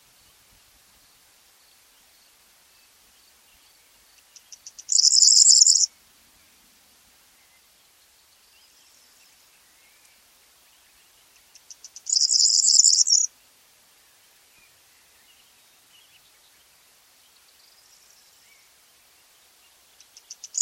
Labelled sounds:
Corn Bunting (Emberiza calandra)
- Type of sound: song